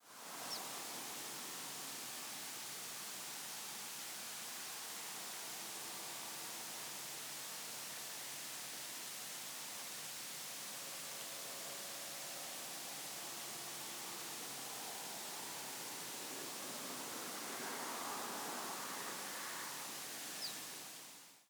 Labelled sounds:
Ortolan Bunting (Emberiza hortulana)
- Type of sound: nocturnal flight call
- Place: Cordes-sur-Ciel, Tarn, Occitanie, France
- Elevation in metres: 300
- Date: 2020-08-24 06:45